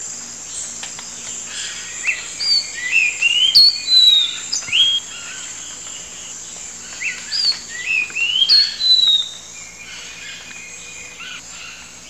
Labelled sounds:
Epaulet Oriole (Icterus cayanensis)
- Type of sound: song
- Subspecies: chrysocephalus
- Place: La Selva lodge, Napo, Ecuador
- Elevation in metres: 200
- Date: 1992-12-25
- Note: ID certainty 100%. (Archiv. tape 35 side A track 18 seq. A)